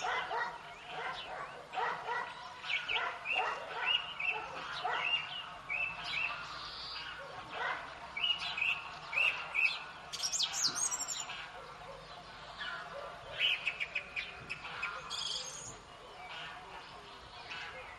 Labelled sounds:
Song Thrush (Turdus philomelos)
- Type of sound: song